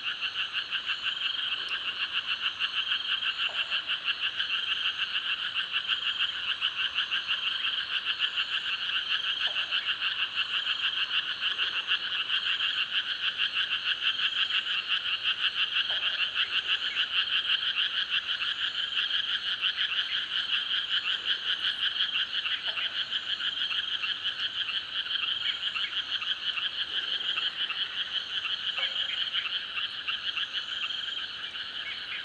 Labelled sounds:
Broad-palmed Frog (Litoria latopalmata)
- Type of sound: advertisement call